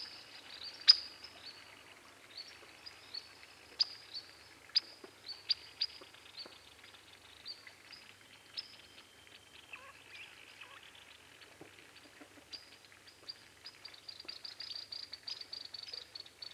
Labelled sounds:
Black-fronted Dotterel (Elseyornis melanops)
- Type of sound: call